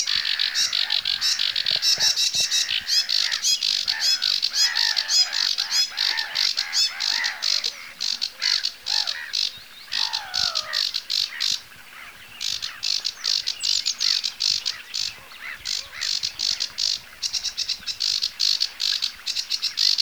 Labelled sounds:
Sedge Warbler (Acrocephalus schoenobaenus)
- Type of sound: song